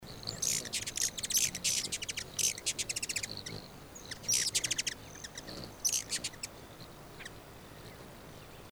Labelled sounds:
Black-chinned Hummingbird (Archilochus alexandri)
- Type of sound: call
- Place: Portal, Arizona, United States
- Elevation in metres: 1400
- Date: 2013-04-24 17:26
- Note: around a feeder